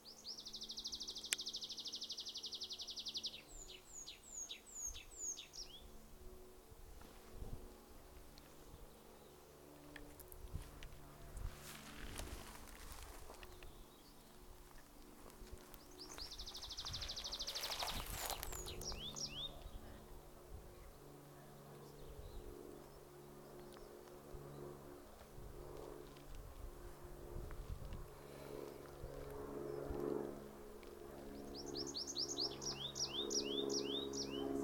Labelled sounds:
Tree Pipit (Anthus trivialis)
- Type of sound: song